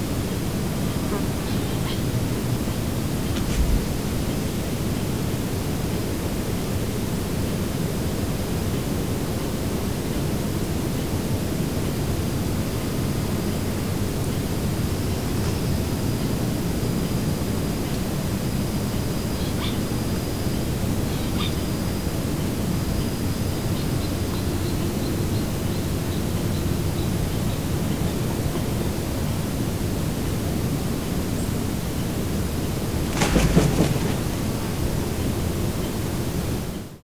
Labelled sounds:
King Vulture (Sarcoramphus papa)
- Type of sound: wing sounds